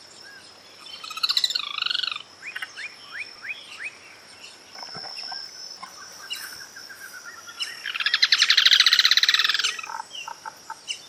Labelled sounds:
Yellow-chinned Spinetail (Certhiaxis cinnamomeus)
- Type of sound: song
- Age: adult
- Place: Firminópolis, Goiás, Brazil
- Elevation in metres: 600
- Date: 2022-03-18 7:15